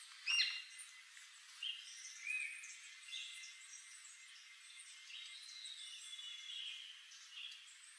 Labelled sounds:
Amazonian Royal Flycatcher (Onychorhynchus coronatus)
- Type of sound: call
- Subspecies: castelnaui
- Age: adult
- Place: below Sadiri Lodge, Bolivia
- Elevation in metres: 500
- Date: 2023-11-05 07:03
- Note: not seen; from inside second-growth/disturbed/edge vegetation along the road; one call